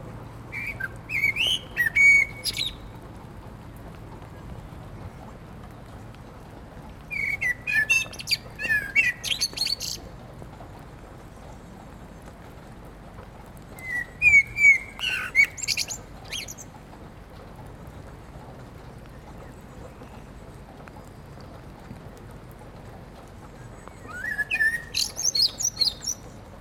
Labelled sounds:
Common Blackbird (Turdus merula)
- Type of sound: song
- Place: Truskavets'ka city council (near Truskavets), Drohobyts'kyi district, Lviv Oblast, Ukraine
- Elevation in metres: 380
- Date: 2023-06-16 14:30